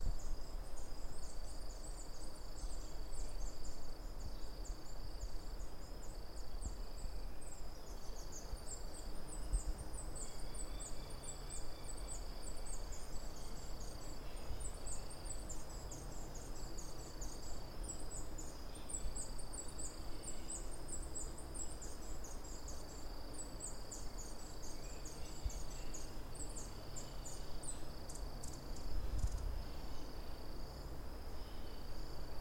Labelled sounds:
Violet-headed Hummingbird (Klais guimeti)
- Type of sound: call, song
- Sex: male
- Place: Ujarrás, Cantón de Paraíso, Cartago, Costa Rica
- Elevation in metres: 1000
- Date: 2015-09-21 07:19
- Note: Male singing 8m up in the upper understory, under large Albizzia trees bordering Lake Cachí